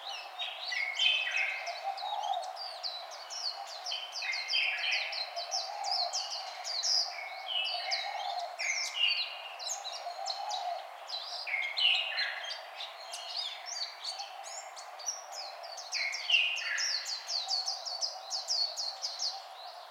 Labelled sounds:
Swinhoe's White-eye (Zosterops simplex)
- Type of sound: dawn song